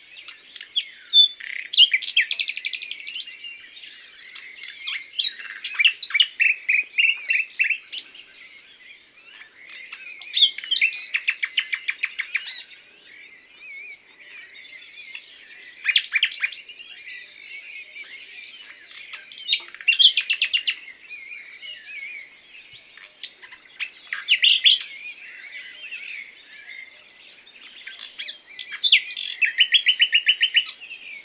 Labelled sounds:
Common Nightingale (Luscinia megarhynchos)
- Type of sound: song